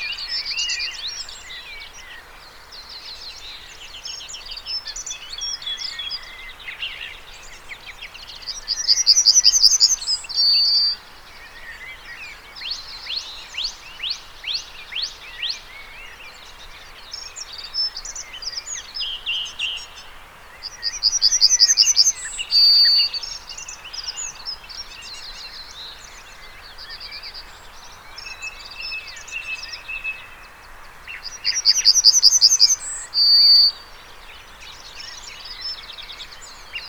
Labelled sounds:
Yellowhammer (Emberiza citrinella)
- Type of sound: song